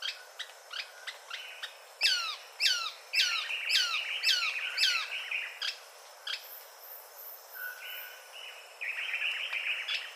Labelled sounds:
Ochre-bellied Flycatcher (Mionectes oleagineus)
- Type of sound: call